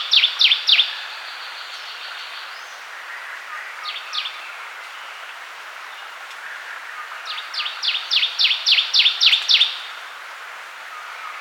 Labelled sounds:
Evergreen Forest Warbler (Bradypterus lopezi)
- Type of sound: song